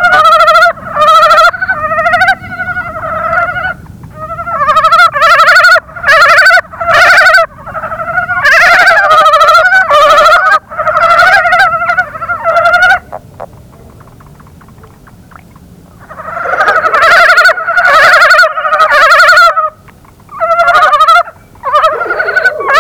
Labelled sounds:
Dybovsky's Frog (Rana dybowskii)
- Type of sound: advertisement call